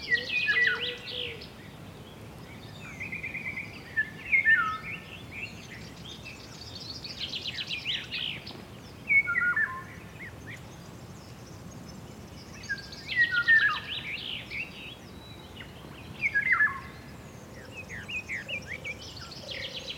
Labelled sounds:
Eurasian Golden Oriole (Oriolus oriolus)
- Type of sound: song